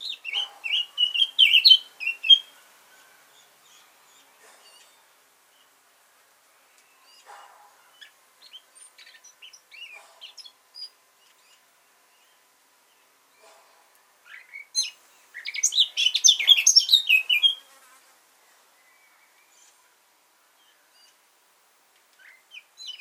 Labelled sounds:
Eurasian Blackcap (Sylvia atricapilla)
- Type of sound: song